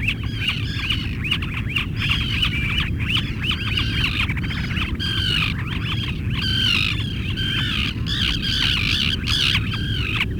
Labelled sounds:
Semipalmated Plover (Charadrius semipalmatus)
- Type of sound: call